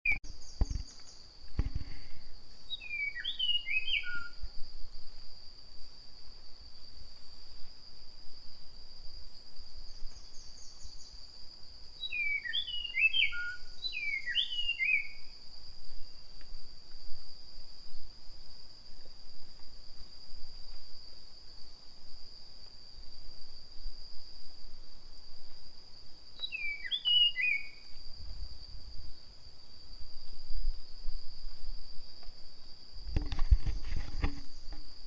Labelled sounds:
Sooty-headed Wren (Pheugopedius spadix)
- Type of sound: song
- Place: Pueblo Rico, Risaralda, Colombia
- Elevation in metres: 2000
- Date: 2017-01-27 17:00